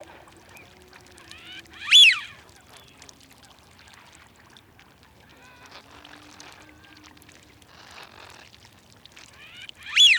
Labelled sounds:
Eurasian Wigeon (Mareca penelope)
- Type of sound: call
- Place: Northumberland, England, United Kingdom
- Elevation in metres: 190
- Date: 1994-11-06 06:00